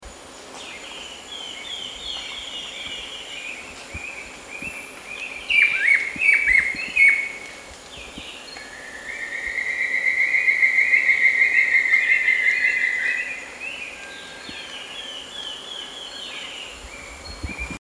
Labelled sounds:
Duida Woodcreeper (Lepidocolaptes duidae)
- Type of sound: song
- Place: Amajari, State of Roraima, Brazil
- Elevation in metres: 130
- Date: 2019-02-04 07:30